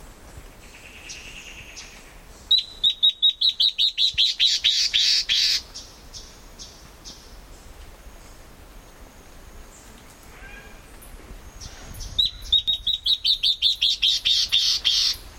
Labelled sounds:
Guianan Warbling Antbird (Hypocnemis cantator)
- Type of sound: song
- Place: La Escalera, Bolívar, Venezuela
- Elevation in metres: 1400
- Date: 2015-02-01 00:00